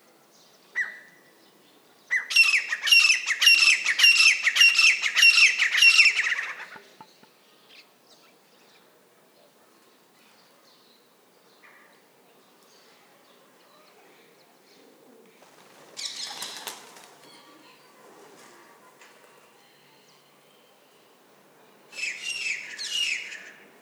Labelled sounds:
Grey Francolin (Ortygornis pondicerianus)